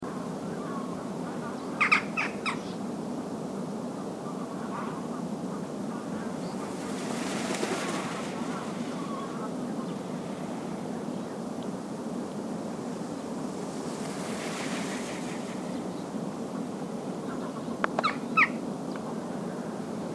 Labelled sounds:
Western Jackdaw (Coloeus monedula)
- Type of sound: call
- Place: Kobbeduinen, Schiermonnikoog, Netherlands
- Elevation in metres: 0
- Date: 2012-10-10 09:30